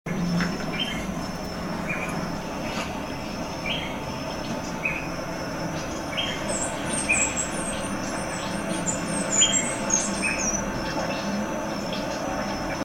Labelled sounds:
Olive Finch (Arremon castaneiceps)
- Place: Las Tangaras. El Carmen. Choco, Colombia
- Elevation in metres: 1950
- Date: 2012-08-20 09:52